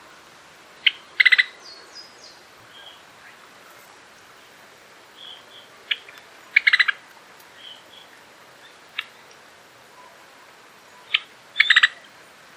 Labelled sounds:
Rusty-fronted Tody-Flycatcher (Poecilotriccus latirostris)
- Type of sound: song
- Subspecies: ochropterus
- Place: Abadiânia, Goiás, Rio capivari, Brazil
- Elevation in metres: 850
- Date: 2019-07-02 7:03